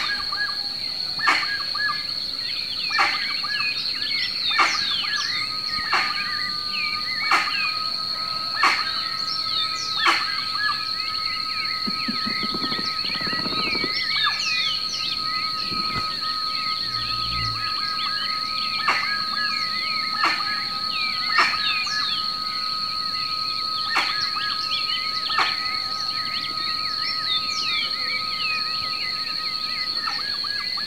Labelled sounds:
Yungas Guan (Penelope bridgesi)
- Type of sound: call